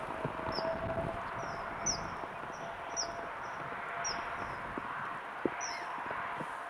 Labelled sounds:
Common Kingfisher (Alcedo atthis)
- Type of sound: alarm call, call, flight call
- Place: Gmina Zator (near Rudze), Oświęcim County, Lesser Poland Voivodeship, Poland
- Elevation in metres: 240
- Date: 2022-03-31 13:30